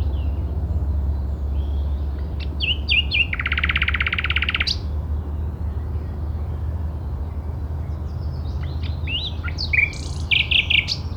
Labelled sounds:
Common Nightingale (Luscinia megarhynchos)
- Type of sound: song